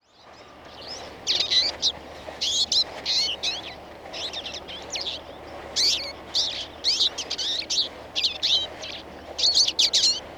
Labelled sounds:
Twite (Linaria flavirostris)
- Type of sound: song
- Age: adult
- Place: Faaborg, Denmark
- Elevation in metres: 0
- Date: 2023-02-07 11:00